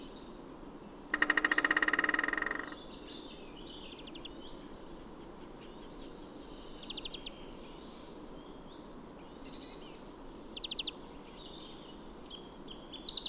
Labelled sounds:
White-backed Woodpecker (Dendrocopos leucotos)
- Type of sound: drumming
- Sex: male
- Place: Umeå stad, Västerbottens län, Sweden
- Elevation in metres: 10
- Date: 2018-04-17 07:30